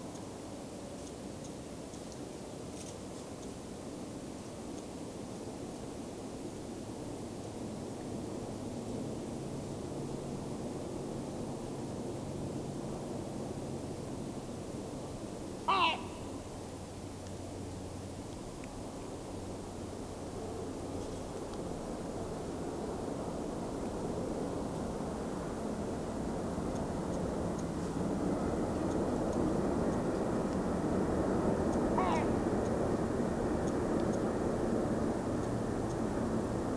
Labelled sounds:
Eurasian Bittern (Botaurus stellaris)
- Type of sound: nocturnal flight call